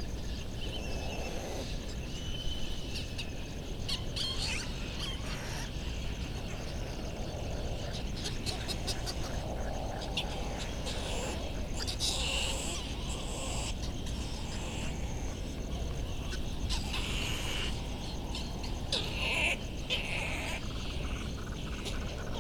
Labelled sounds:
Bonin Petrel (Pterodroma hypoleuca)